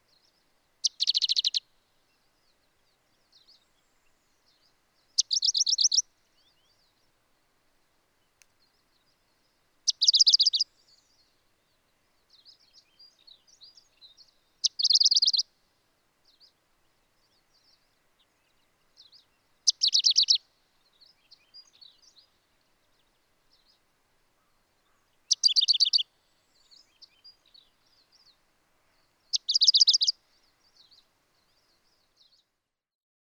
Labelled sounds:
Tickell's Leaf Warbler (Phylloscopus affinis)